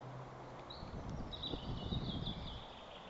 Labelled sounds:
Red-flanked Bluetail (Tarsiger cyanurus)
- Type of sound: song
- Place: Zvenigovsky District, Mari El Republic, Russian Federation
- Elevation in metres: 70
- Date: 2013-05-09 10:00